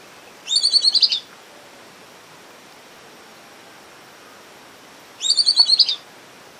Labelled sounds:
Southern Beardless Tyrannulet (Camptostoma obsoletum)
- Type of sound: song
- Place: Santa Rita do Novo Destino, Goiás, Chácara Jayrson, Brazil
- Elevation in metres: 500
- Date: 2019-06-14 6:46